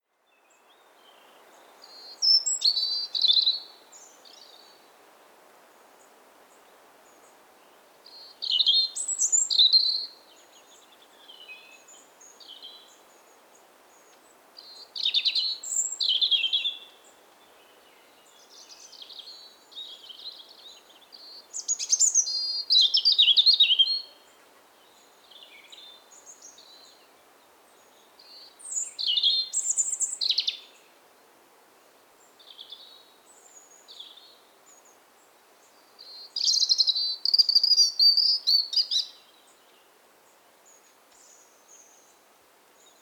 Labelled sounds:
European Robin (Erithacus rubecula)
- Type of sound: song
- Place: Saint-Vallier-de-Thiey, Alpes-Maritimes, Provence-Alpes-Côte d'Azur, France
- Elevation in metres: 1100
- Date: 2015-05-09 14:00
- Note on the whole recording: In a pine tree (Pinus sylvestris). High-pass filter (1000Hz, 6bB)